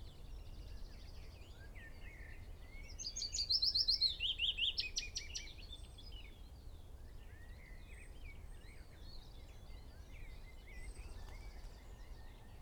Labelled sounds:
Willow Warbler (Phylloscopus trochilus)
- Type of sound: song